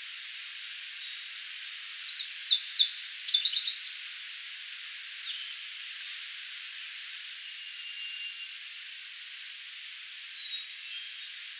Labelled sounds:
Sooty Fox Sparrow (Passerella unalaschcensis)
- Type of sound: song